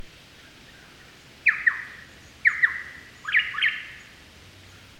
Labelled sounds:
White-eared Honeyeater (Nesoptilotis leucotis)
- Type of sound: call
- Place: Newnes Plateau, New South Wales, Australia
- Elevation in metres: 1100
- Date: 2013-08-31 16:30